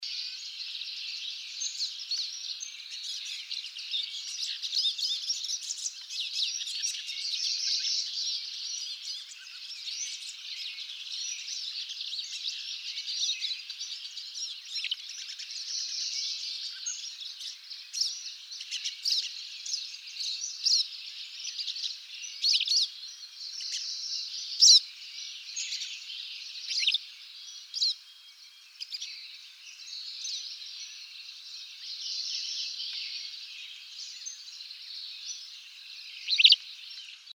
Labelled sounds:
Pine Siskin (Spinus pinus)
- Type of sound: call, flight song
- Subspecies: pinus
- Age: adult
- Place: Lower Penstemon CG, South Hills, Idaho, United States
- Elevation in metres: 2000
- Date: 2018-06-13 04:50
- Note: faint song in short, looping flight, then calls